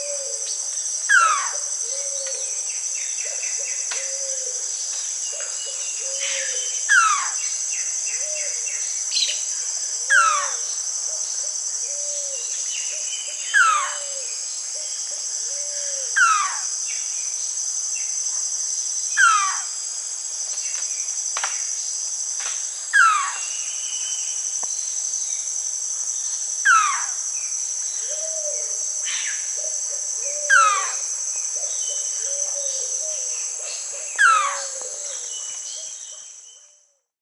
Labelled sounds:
Little Cuckoo (Coccycua minuta)
- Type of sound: call
- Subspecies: minuta
- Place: Sani Lodge, Sucumbíos, Ecuador
- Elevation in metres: 240
- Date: 2019-06-09 16:30